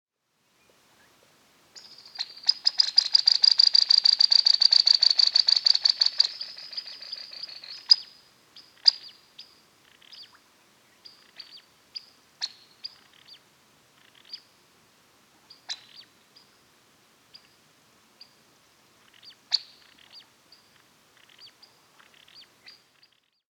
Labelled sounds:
Black-fronted Dotterel (Elseyornis melanops)
- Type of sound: call
- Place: Mount Wood Homestead area, Sturt NP, New South Wales, Australia
- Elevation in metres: 130
- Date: 2020-08-27 02:00